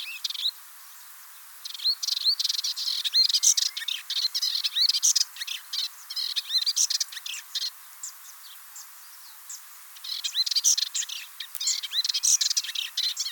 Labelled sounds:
Melodious Warbler (Hippolais polyglotta)